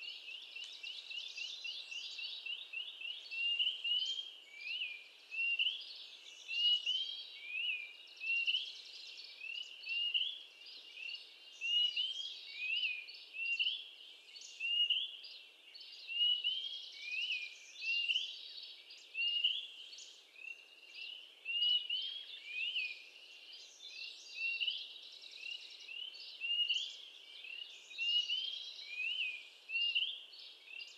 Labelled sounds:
Greater Pewee (Contopus pertinax)
- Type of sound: dawn song